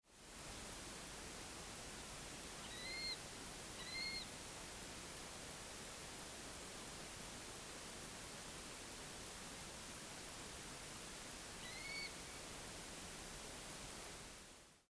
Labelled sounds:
Little Grebe (Tachybaptus ruficollis)
- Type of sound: nocturnal flight call
- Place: Isle of Skye Quarry, Holmfirth, West Yorkshire, England, United Kingdom
- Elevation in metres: 440
- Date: 2022-06-15 23:50
- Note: The 'whee' call